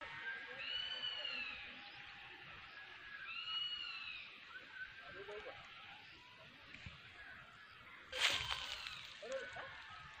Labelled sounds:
Black Sparrowhawk (Accipiter melanoleucus)
- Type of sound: call
- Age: adult
- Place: kwakilusu, oloitoktok, Kenya
- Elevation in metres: 1400
- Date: 2020-08-11 18:30
- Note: presumed to be a food invitation call because after catching prey it started calling vigorousily